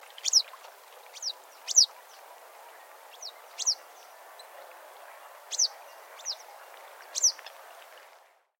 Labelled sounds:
Western Yellow Wagtail (Motacilla flava)
- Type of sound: flight call
- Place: Chablais de Cudrefin, VD, Switzerland
- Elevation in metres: 420
- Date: 2017-08-20 07:30